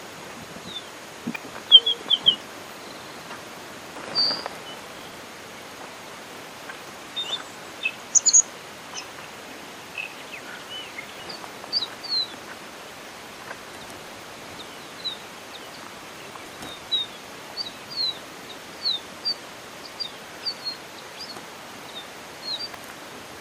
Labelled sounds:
Chestnut Seedeater (Sporophila cinnamomea)
- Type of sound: song
- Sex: male
- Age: adult
- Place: Bagé, State of Rio Grande do Sul, Brazil
- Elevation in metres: 240
- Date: 2021-11-07 10:12